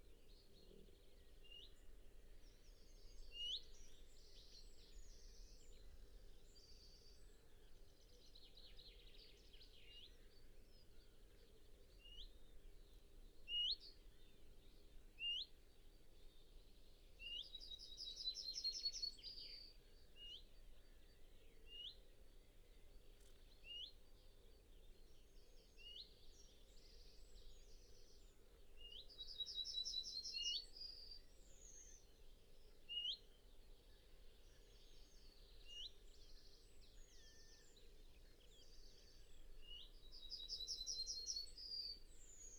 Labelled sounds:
Willow Warbler (Phylloscopus trochilus)